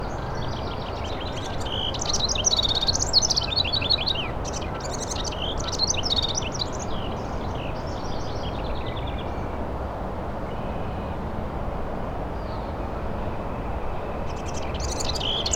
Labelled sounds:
House Wren (Troglodytes aedon)
- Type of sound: song
- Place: Poudre Trail - Riverbend Ponds, Fort Collins, Larimer Cty., Colorado, United States
- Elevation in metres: 1495
- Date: 2012-04-25 08:30
- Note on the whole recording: The first segment in a 6-minute long recording. Two countersinging? birds, perched low near the biking trail in shrubby cover underlain with rotted wood